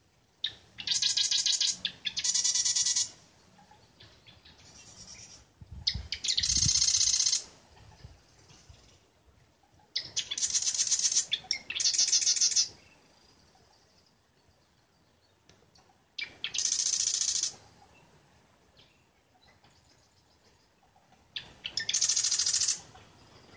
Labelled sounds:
Marsh Wren (Cistothorus palustris)
- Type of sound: song
- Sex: male
- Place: Laguna Division Conservation Area, Yuma County, Arizona, United States
- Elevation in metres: 50
- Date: 2020-04-21 08:00